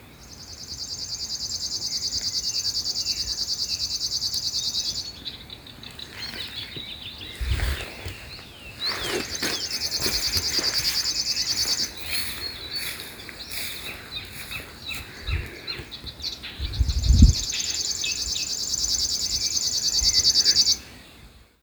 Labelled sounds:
River Warbler (Locustella fluviatilis)
- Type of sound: song
- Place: Tynaarlo, Tynaarlo, Drenthe, Netherlands
- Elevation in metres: 10
- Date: 2022-06-23 12:36